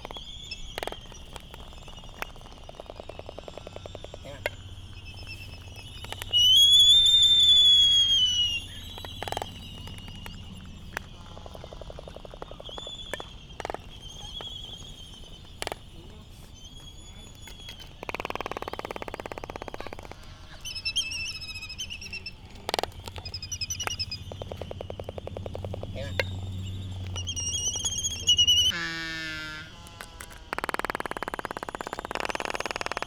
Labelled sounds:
Laysan Albatross (Phoebastria immutabilis)
- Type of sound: call